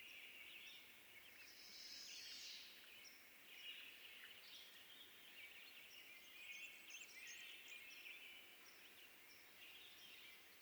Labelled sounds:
Ovenbird (Seiurus aurocapilla)
- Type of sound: song